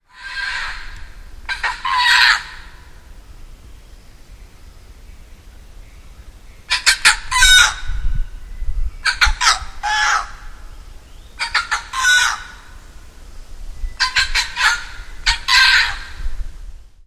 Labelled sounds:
Red-throated Caracara (Ibycter americanus)
- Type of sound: song
- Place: Cidelândia, Maranhão, Brazil
- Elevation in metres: 170
- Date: 2016-11-01 07:00